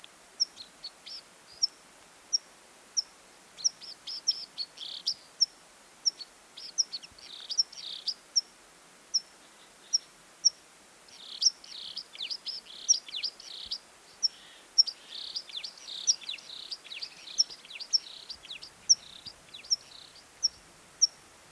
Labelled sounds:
White-winged Snowfinch (Montifringilla nivalis)
- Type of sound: song
- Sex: male
- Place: Quinto, Leventina, Ticino, Switzerland
- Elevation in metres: 2500
- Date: 2022-07-02 16:45